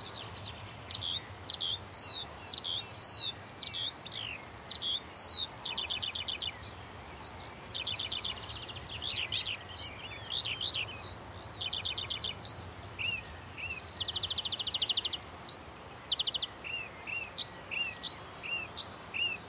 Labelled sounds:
Eurasian Skylark (Alauda arvensis)
- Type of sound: song